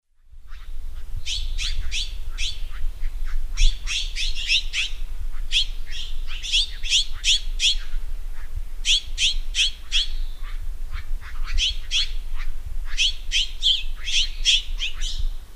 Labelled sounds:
Mexican Jay (Aphelocoma wollweberi)
- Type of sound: call
- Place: Oversite Canyon, Huachuca Mountains, Cochise County, Arizona, United States
- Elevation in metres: 1900
- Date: 2020-08-09 07:32
- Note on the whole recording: Calls from a group of 8-10 Mexican Jays